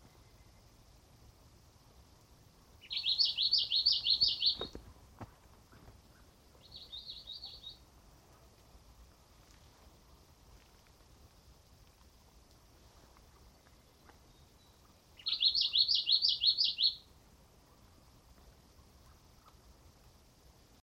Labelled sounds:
Rufous-throated Wren-Babbler (Spelaeornis caudatus)
- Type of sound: call